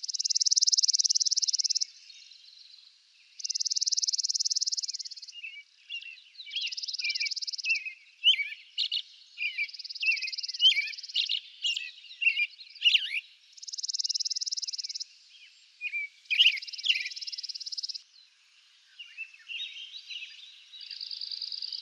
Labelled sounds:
Chipping Sparrow (Spizella passerina)
- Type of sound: song